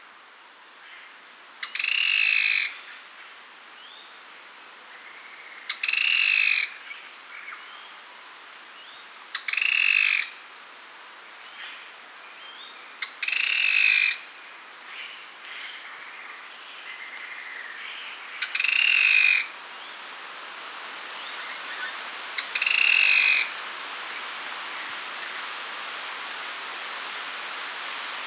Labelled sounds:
Snethlage's Tody-Tyrant (Hemitriccus minor)
- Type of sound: call, song, wing sound
- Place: Rio Guaporé, Reserva Extrativista de Curralinho, Costa Marques, Rondônia, Brazil
- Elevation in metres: 145
- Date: 2001-11-29 9:00